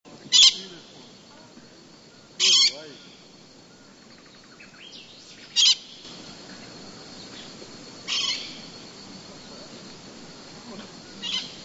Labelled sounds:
Bronze-winged Parrot (Pionus chalcopterus)
- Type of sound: call
- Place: La Delicia, near La Troncal, Canar, Ecuador
- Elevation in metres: 600
- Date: 1996-07-22